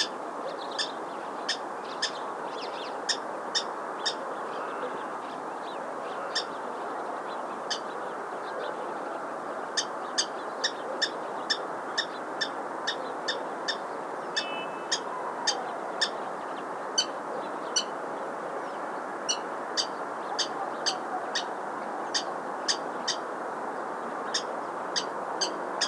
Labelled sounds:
Water Rail (Rallus aquaticus)
- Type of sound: call